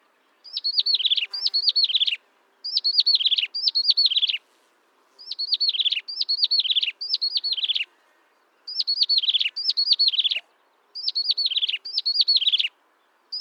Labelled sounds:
Yellow-bellied Prinia (Prinia flaviventris)
- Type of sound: song
- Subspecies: sonitans
- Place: Above Tsam Chuk Wan, Sai Kung, Hong Kong, China
- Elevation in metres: 130
- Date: 2017-04-29 10:00
- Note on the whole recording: One at 8-9m in grassland/shrubland. Normalised, 12dB HP 800Hz